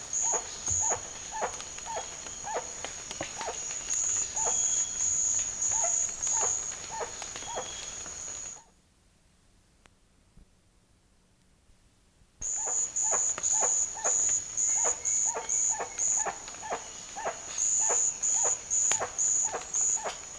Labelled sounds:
Spix's Guan (Penelope jacquacu)
- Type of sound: call